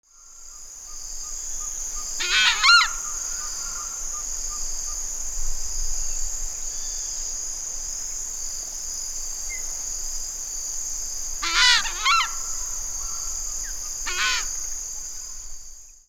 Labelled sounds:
Southern Screamer (Chauna torquata)
- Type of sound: song
- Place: Xaraes, Brazil
- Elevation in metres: 100